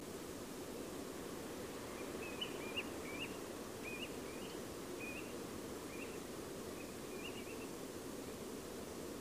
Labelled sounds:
Common Ringed Plover (Charadrius hiaticula)
- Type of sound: call
- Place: St Mary's, Isles of Scilly, England, United Kingdom
- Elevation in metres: 10
- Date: 2017-10-07 02:00